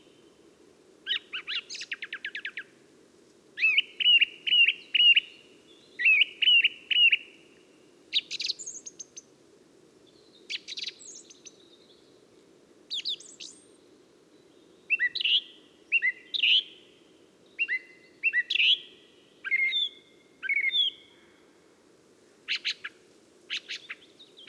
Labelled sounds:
Song Thrush (Turdus philomelos)
- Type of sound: song
- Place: Kurmenes pagasts, Latvia
- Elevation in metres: 50
- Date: 2006-05-08 22:05